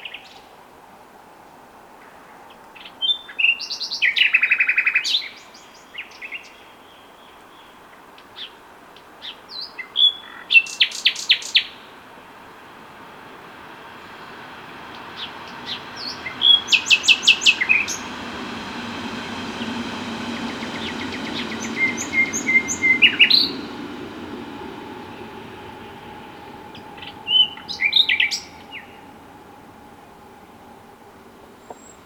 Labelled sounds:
Common Nightingale (Luscinia megarhynchos)
- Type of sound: song